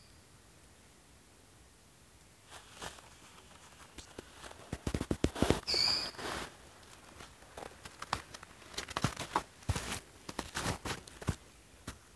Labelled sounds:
Brown-banded Antpitta (Grallaria milleri)
- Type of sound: call
- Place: R. N. Rio Blanco, Caldas, Colombia
- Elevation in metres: 2700
- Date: 2016-10-15 08:46